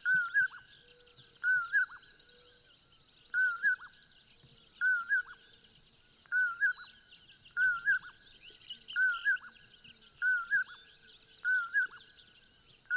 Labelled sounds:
Common Poorwill (Phalaenoptilus nuttallii)